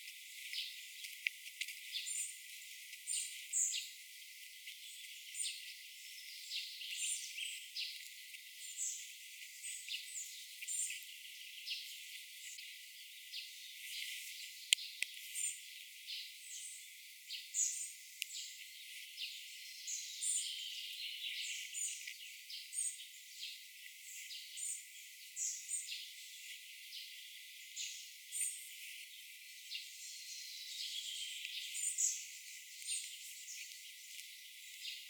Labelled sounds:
Song Thrush (Turdus philomelos)
- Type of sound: begging call
- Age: juvenile
- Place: Cheboksary, gorod Cheboksary, Республика Чувашская - Чувашия, Russian Federation
- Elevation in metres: 190
- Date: 2014-06-09 11:30